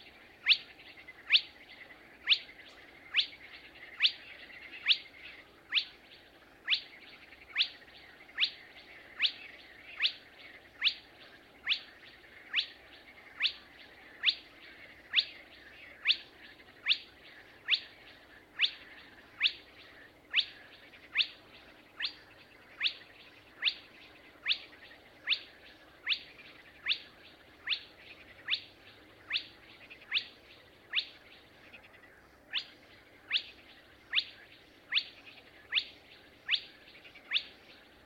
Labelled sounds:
Spotted Crake (Porzana porzana)